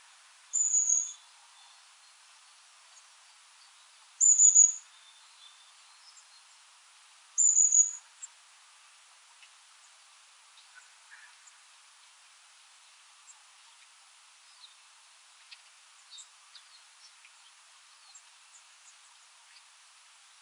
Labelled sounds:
Long-tailed Tit (Aegithalos caudatus)
- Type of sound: call